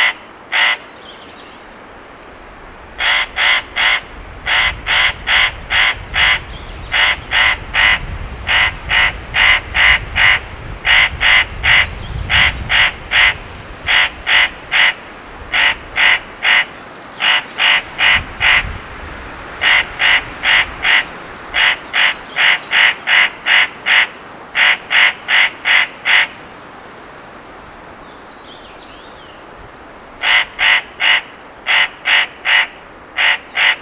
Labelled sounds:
Spotted Nutcracker (Nucifraga caryocatactes)